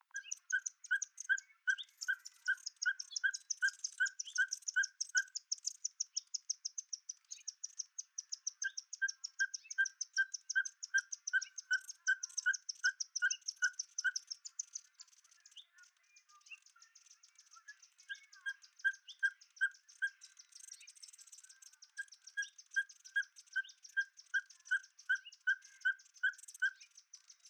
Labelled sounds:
Ferruginous Pygmy Owl (Glaucidium brasilianum)
- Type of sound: song
- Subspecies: cactorum
- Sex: male, uncertain
- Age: adult, uncertain
- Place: El Fuerte, Sinaloa, Mexico
- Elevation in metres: 130
- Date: 2020-03-28 08:00